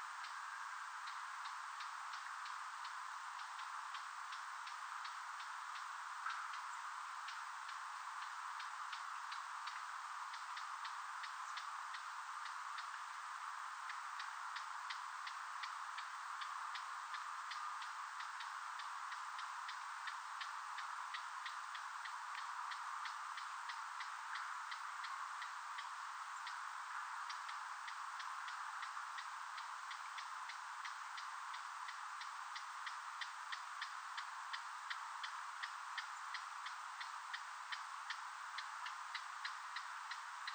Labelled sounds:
Eurasian Blackcap (Sylvia atricapilla)
- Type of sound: call